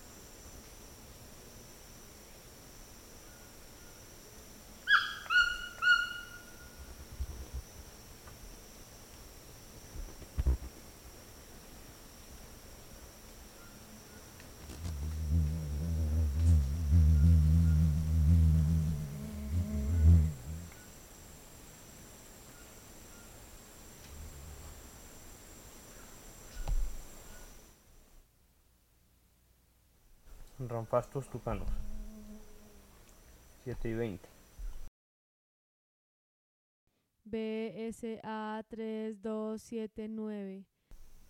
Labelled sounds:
White-throated Toucan (Ramphastos tucanus)
- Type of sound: song